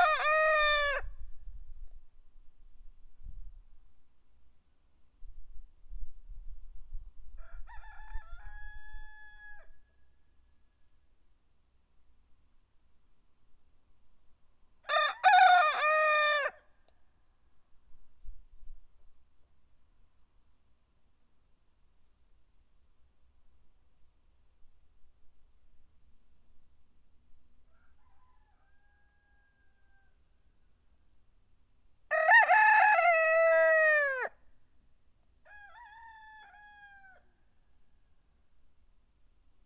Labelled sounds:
Red Junglefowl (Gallus gallus)
- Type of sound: song